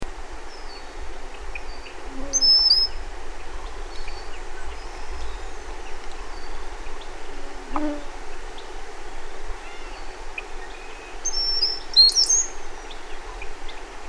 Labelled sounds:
Brown-headed Cowbird (Molothrus ater)
- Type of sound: call
- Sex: male
- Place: 3 km south of Fishing Lake, SK, Canada
- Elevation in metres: 3
- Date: 2013-06-04 20:43
- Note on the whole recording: sun set Recorded on a Marantz PMD661 recorder using a Sennheiser ME66 microphone